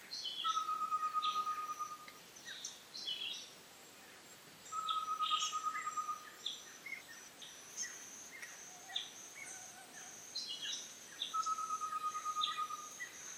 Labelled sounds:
Amazonian Pygmy Owl (Glaucidium hardyi)
- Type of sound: song
- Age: adult
- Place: Cidelândia, Reserva da Suzano, Maranhão: BR, Brazil
- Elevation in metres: 320
- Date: 2022-12-03 12:26
- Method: in the hand